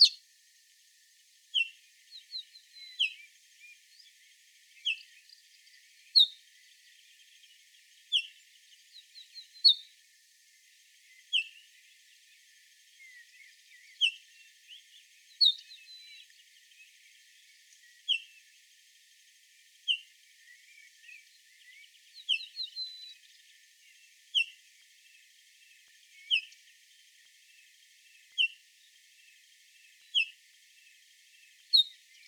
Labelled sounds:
Ortolan Bunting (Emberiza hortulana)
- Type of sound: alarm call